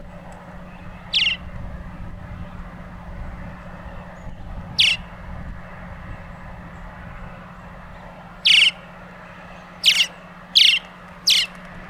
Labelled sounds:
Grey-breasted Martin (Progne chalybea)
- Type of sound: call
- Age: adult
- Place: Núcleo da VALE - Carajás, Parauapebas-PA, Pará, Brazil
- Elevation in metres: 650
- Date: 2018-11-10 10:38